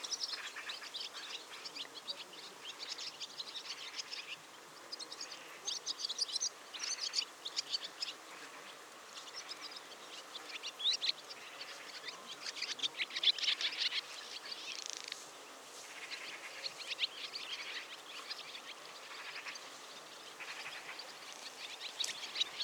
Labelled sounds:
Barn Swallow (Hirundo rustica)
- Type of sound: flight call, song
- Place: Tugrug, Mankhan, Khovd, Mongolia
- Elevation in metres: 1300
- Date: 2022-08-26 09:00